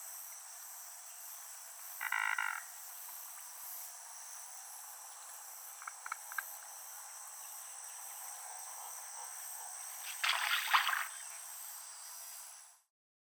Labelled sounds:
Anhinga (Anhinga anhinga)
- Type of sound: call